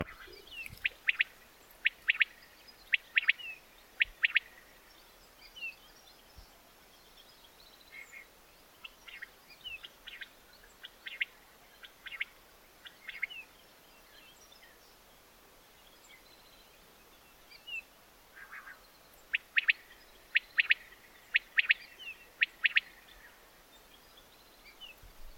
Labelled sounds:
Common Quail (Coturnix coturnix)
- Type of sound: duet, song
- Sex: male
- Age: adult
- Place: Montejaque (Llanos de Líbar), Málaga, Andalucía, Spain
- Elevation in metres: 1000
- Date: 2020-06-22 07:30